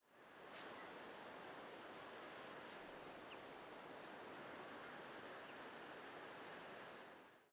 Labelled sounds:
Dunnock (Prunella modularis)
- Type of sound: call
- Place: Sääre, Torgu vald, Saaremaa, Estonia
- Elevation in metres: 10
- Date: 2023-10-24 08:00